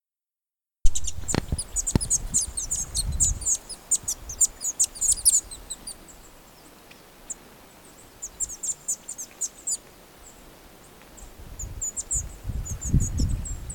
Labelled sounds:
Pardusco (Nephelornis oneilli)
- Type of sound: song
- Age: adult
- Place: Huicungo, Mariscal Cáceres Province, San Martin, Peru
- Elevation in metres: 3400
- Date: 2022-07-01 15:30